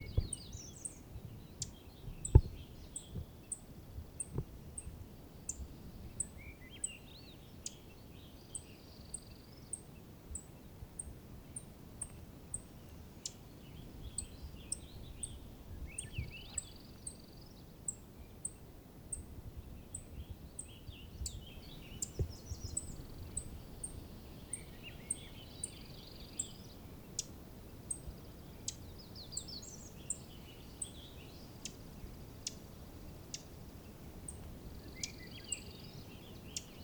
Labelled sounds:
Lincoln's Sparrow (Melospiza lincolnii)
- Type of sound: call
- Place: Logging Creek Area GNP, Flathead County, Montana, United States
- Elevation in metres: 1000
- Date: 2016-06-18 13:27